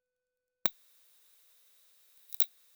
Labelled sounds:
Long-tailed Speckled Bush-cricket (Leptophyes laticauda)
- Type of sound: calling song
- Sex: male
- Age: adult
- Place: Calabria, above Trecchina, 17VI2010, loc2, Italy
- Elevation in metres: 425
- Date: 2010-07-05 22:20
- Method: studio recording
- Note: specimen 2